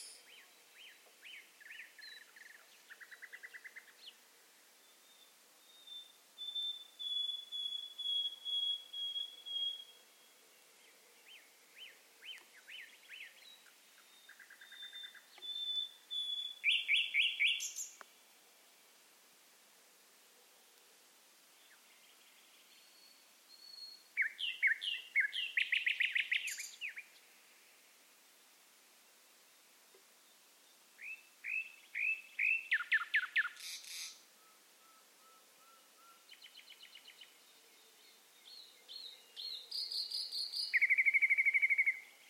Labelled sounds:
Common Nightingale (Luscinia megarhynchos)
- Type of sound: song